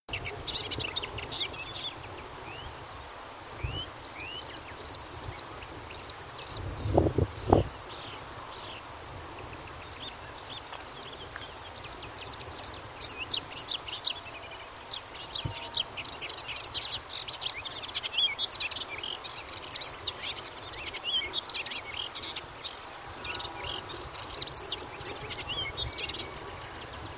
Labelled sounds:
Melodious Warbler (Hippolais polyglotta)
- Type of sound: song
- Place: La Teste-de-Buch, Gironde, Aquitaine, France
- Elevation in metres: 0